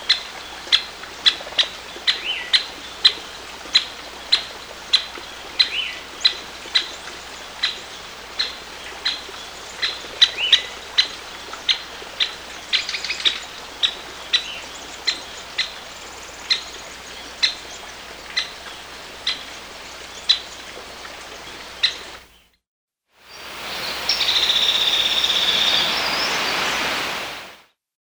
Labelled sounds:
Darjeeling Woodpecker (Dendrocopos darjellensis)